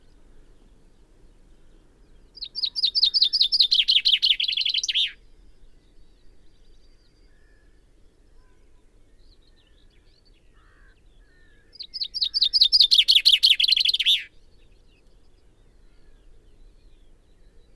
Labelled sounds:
Common Chaffinch (Fringilla coelebs)
- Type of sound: song
- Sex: male
- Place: Ryedale District (near Helperthorpe), North Yorkshire, England, United Kingdom
- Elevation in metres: 80
- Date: 2011-05-29 04:43